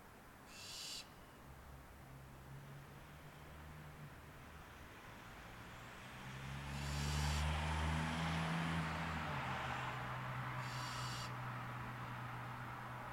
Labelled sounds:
Western Barn Owl (Tyto alba)